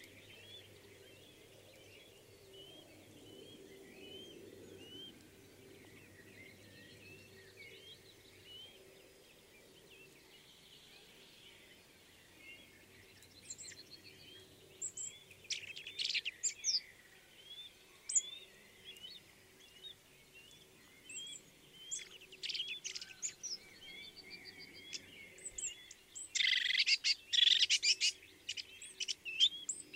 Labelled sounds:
Red-backed Shrike (Lanius collurio)